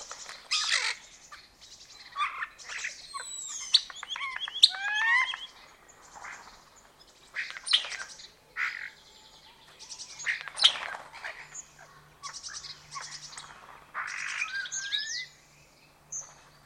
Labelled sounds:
Common Starling (Sturnus vulgaris)
- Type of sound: song